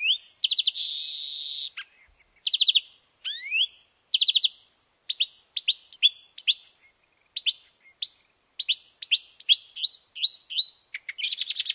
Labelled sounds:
Marsh Warbler (Acrocephalus palustris)